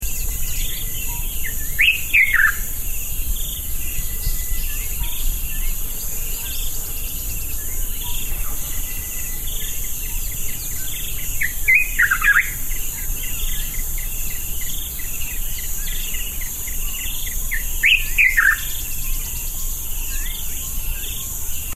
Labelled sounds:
Dark-capped Bulbul (Pycnonotus tricolor)
- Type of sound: Dawn song
- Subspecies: layardi
- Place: Nylsvley Nature Reserve, South Africa
- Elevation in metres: 1110
- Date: 2009-12-21 05:23
- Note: Admin note: ssp layardi moved from P. barbatus to P. tricolor per IOC 3.2 updates